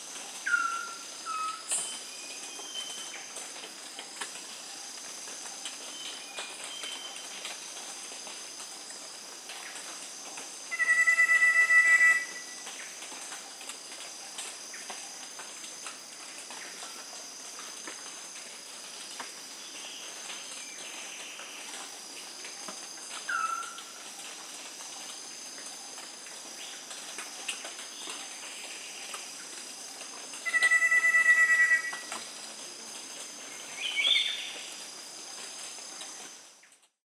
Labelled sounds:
Banded Yellow Robin (Gennaeodryas placens)